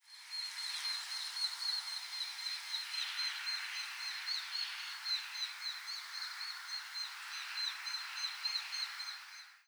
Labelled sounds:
Eurasian Hobby (Falco subbuteo)
- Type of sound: call
- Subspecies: subbuteo
- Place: Willeskop, De Schans (near Oudewater), Oudewater, Utrecht, Netherlands
- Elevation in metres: 0
- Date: 2022-09-26 15:55
- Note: Ruis iets verwijderd, high-pass filter toegepast, iets versterkt